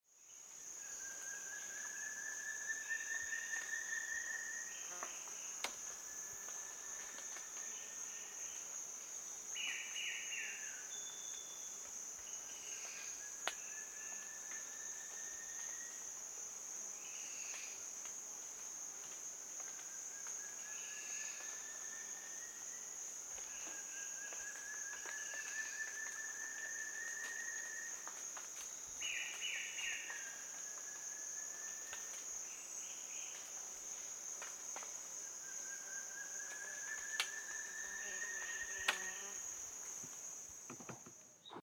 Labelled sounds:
Undulated Antshrike (Frederickena unduliger)
- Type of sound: song
- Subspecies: pallida
- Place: Tupana lodge, Amazonas, Brazil
- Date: 2009-07-13